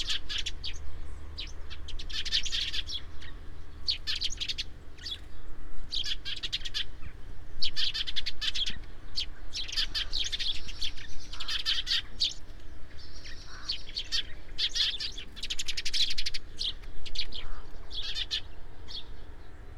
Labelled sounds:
Eurasian Tree Sparrow (Passer montanus)
- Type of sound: call